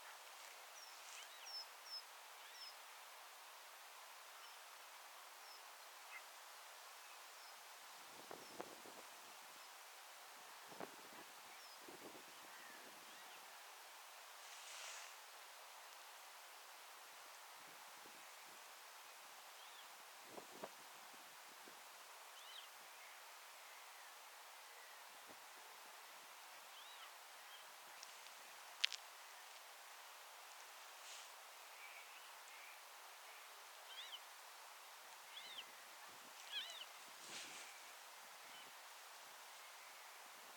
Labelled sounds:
Western Marsh Harrier (Circus aeruginosus)